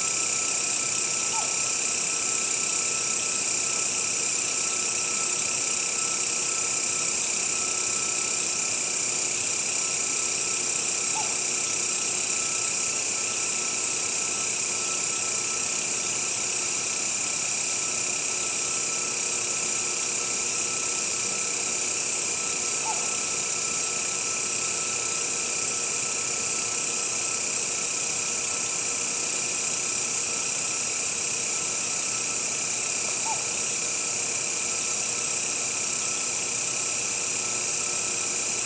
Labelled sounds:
Collared Scops Owl (Otus lettia)
- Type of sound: song